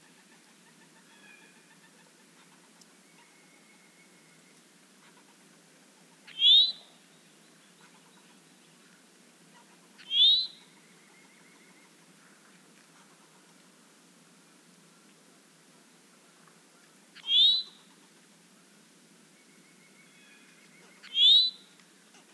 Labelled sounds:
Eastern Towhee (Pipilo erythrophthalmus)